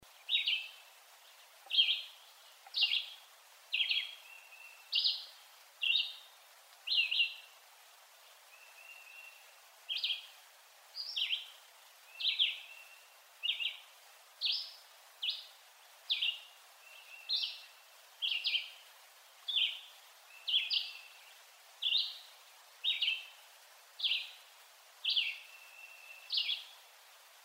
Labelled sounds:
Red-eyed Vireo (Vireo olivaceus)
- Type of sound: song
- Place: Raven Run, Fayette County, Kentucky, United States
- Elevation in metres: 280
- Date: 2015-05-22 10:30